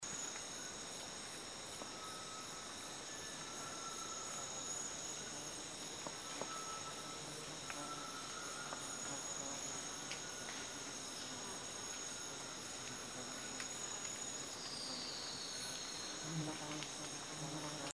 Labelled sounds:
Great Tinamou (Tinamus major)
- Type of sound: song
- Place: Almeirim/Pará, Brazil
- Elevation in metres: 80
- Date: 2011-08-04 18:30
- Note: Bituba (parcela 17)